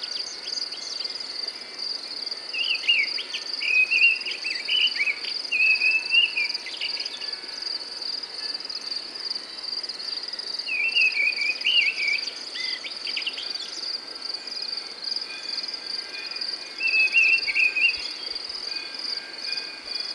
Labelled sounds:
Mistle Thrush (Turdus viscivorus)
- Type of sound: song